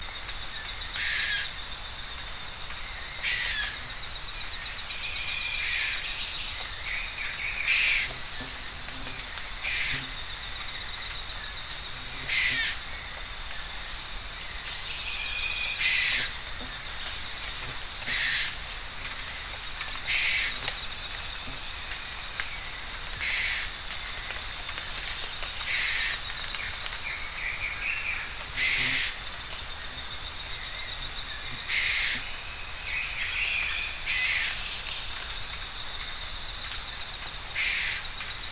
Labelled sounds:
Yellow-throated Woodpecker (Piculus flavigula)
- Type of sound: call
- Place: Boa Nova humid area, Bahia, Brazil
- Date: 2004-02-05 07:30
- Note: ID certainty 100%. (Archiv. tape 307 side B track 25 seq. C)